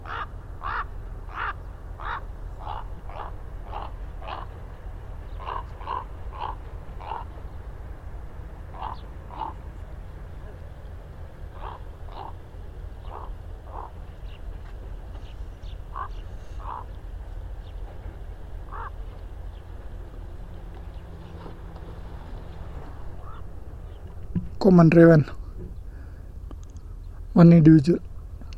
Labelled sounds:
Northern Raven (Corvus corax)
- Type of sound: call, flight call
- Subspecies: laurencei
- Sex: female, male
- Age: adult
- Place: Chumathang, India
- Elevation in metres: 4100
- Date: 2023-08-13 14:30